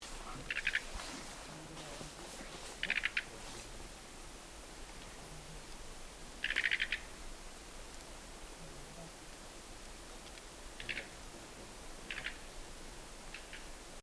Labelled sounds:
White-browed Bush Robin (Tarsiger indicus)
- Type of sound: song
- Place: Bompu, Arunachal Pradesh, India
- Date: 2009-02-17
- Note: Female type calling at roadside